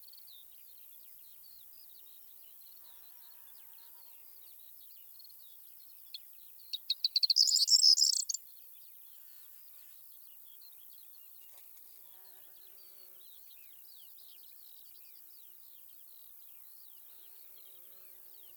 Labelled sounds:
Corn Bunting (Emberiza calandra)
- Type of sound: song